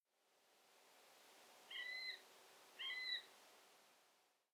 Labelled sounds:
Little Grebe (Tachybaptus ruficollis)
- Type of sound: flight call
- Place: Arnhem, Arnhem, Gelderland, Netherlands
- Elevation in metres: 10
- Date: 2017-03-28 00:14